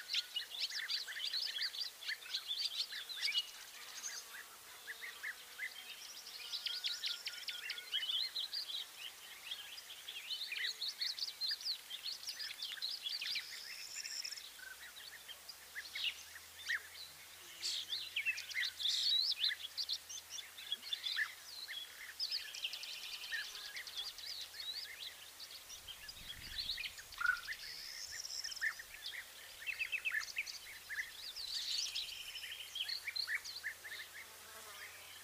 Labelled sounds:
European Bee-eater (Merops apiaster)